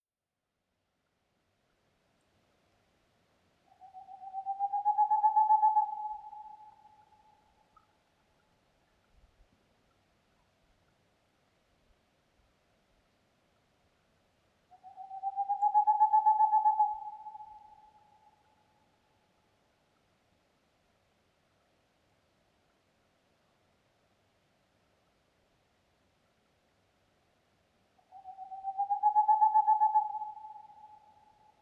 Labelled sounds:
Boreal Owl (Aegolius funereus)
- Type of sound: song
- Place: Vindeln, Vindeln Municipality, Västerbottens län, Sweden
- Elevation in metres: 170
- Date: 2019-03-01 03:00